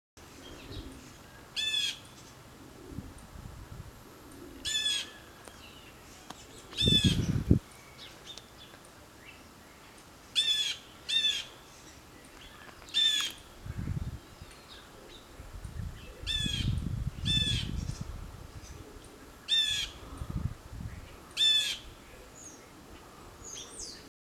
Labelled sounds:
Blue Jay (Cyanocitta cristata)
- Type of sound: call
- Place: Fairfield, Clay County, Nebraska, United States
- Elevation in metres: 550
- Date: 2022-11-06 07:30